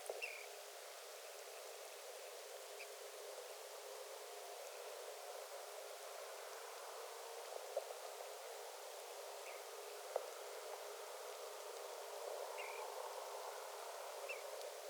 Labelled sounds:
Eurasian Dotterel (Charadrius morinellus)
- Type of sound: call